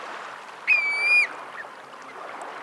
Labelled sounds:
Grey Plover (Pluvialis squatarola)
- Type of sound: call
- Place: Nyskie Reservoir, Nysa County, Opole Voivodeship, Poland
- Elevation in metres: 190
- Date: 2022-10-09 15:30
- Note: lake